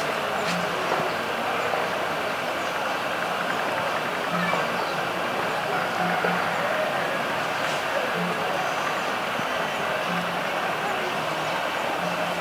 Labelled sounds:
Lemon-breasted Canary (Crithagra citrinipectus)
- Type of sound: song